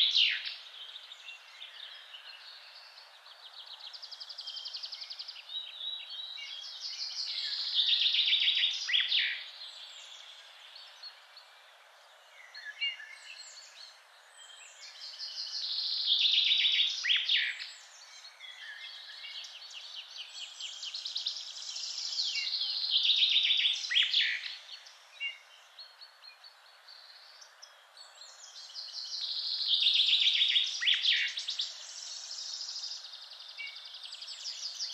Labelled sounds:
Common Chaffinch (Fringilla coelebs)
- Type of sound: song